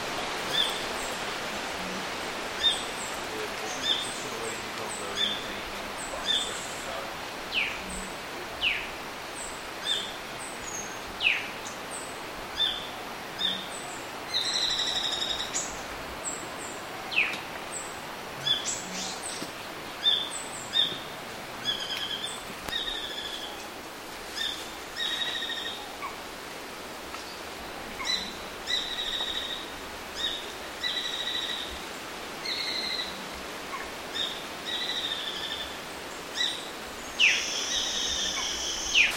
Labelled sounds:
Sulawesi Drongo (Dicrurus montanus)
- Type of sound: song
- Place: Gunung Ambang, Sulawesi, Indonesia
- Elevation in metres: 1300
- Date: 2014-09-13 10:00